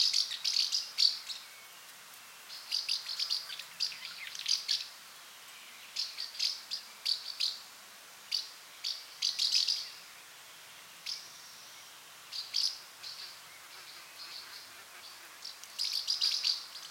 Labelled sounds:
Common House Martin (Delichon urbicum)
- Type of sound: call